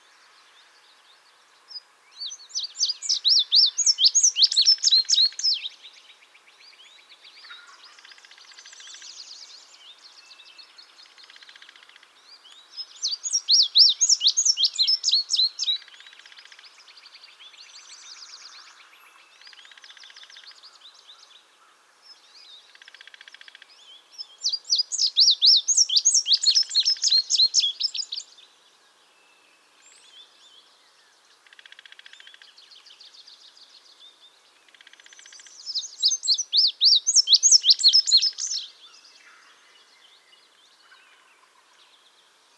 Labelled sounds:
Indigo Bunting (Passerina cyanea)
- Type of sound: song